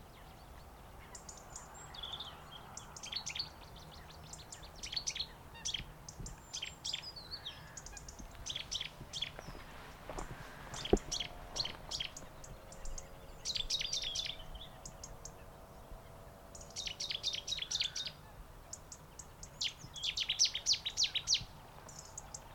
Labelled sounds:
Cetti's Warbler (Cettia cetti)
- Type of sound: song